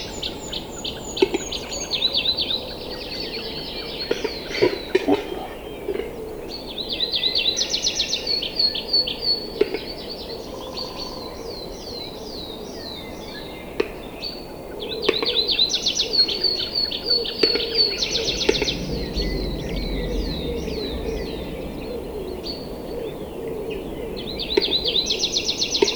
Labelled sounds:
Western Capercaillie (Tetrao urogallus)